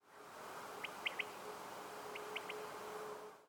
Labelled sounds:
Common Quail (Coturnix coturnix)
- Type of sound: nocturnal flight call
- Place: Coulaines, Sarthe, Pays de la Loire, France
- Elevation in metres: 50
- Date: 2021-05-25 02:30